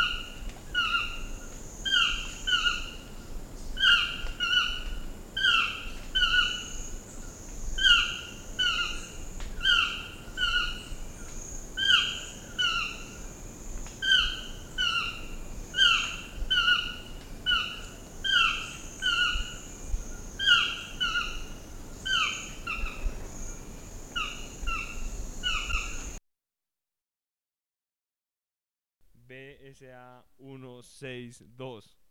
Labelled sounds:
Yellow-throated Toucan (Ramphastos ambiguus)
- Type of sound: song